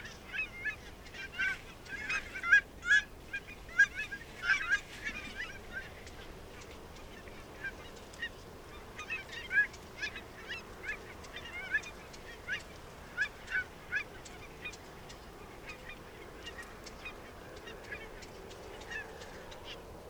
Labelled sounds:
Cackling Goose (Branta hutchinsii)
- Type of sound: call